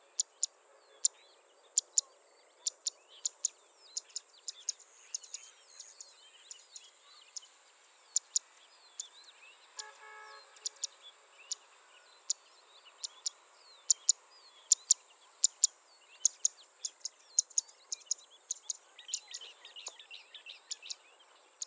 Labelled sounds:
Zitting Cisticola (Cisticola juncidis)
- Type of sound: song